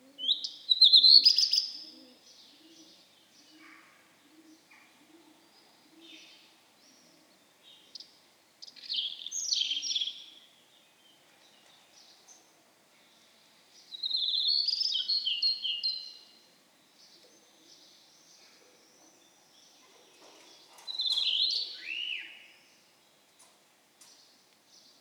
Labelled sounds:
Common Redstart (Phoenicurus phoenicurus)